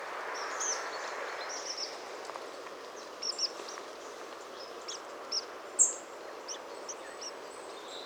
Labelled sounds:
Tree Pipit (Anthus trivialis)
- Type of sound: call, flight call
- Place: Audinghen, Pas-de-Calais, Hauts-de-France, France
- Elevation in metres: 60
- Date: 2020-10-03 07:30